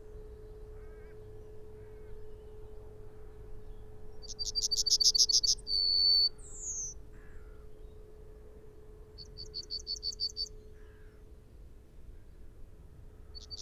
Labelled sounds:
Yellowhammer (Emberiza citrinella)